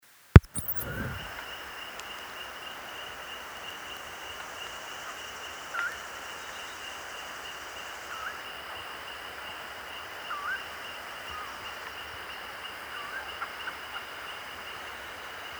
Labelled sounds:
Short-tailed Nighthawk (Lurocalis semitorquatus)
- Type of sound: flight call
- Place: Estação Ecológica de Bananal, Bananal, São Paulo, Brazil
- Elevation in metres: 1400
- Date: 2015-01-03 20:01